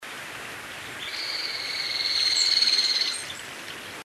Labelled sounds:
Striped Woodpecker (Veniliornis lignarius)
- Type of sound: song
- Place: Laguna Rosada, Parque Nacional Lanín, San Martín de Los Andes, Neuquén, Argentina
- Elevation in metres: 970
- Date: 2018-07-21 14:31